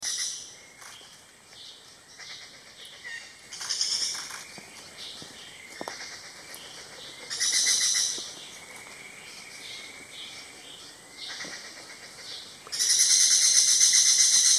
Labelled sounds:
Chestnut-winged Cuckoo (Clamator coromandus)
- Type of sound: call
- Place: Kaptai National Park, Kaptai, Rangamati., রাঙামাটি জেলা, চট্টগ্রাম বিভাগ, Bangladesh
- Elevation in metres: 90
- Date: 2019-07-05 12:00